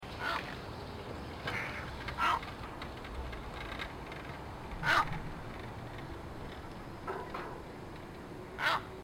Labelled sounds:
Little Egret (Egretta garzetta)
- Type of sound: flight call
- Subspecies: garzetta
- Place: Walthamstow Reservoirs, London, United Kingdom
- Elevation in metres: 10
- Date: 2018-06-24 14:00